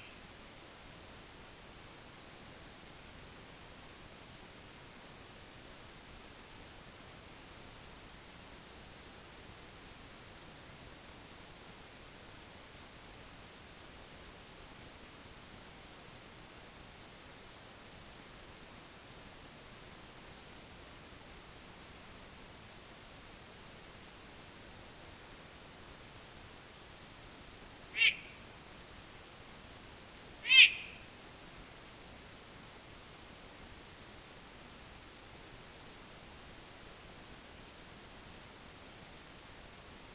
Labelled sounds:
Long-eared Owl (Asio otus)
- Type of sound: Harsh call